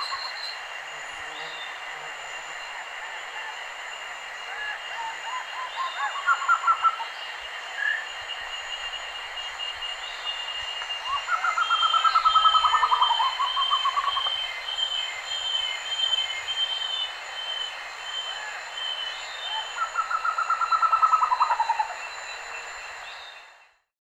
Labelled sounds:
White-tailed Trogon (Trogon chionurus)
- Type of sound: agitated song